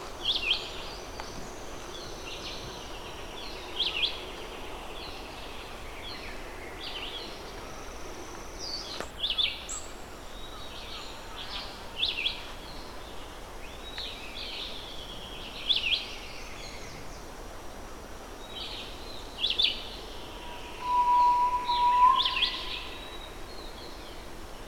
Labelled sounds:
Red-legged Tinamou (Crypturellus erythropus)
- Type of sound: ID certainty 100%. (Archiv. tape 176 side A track 15 seq. A)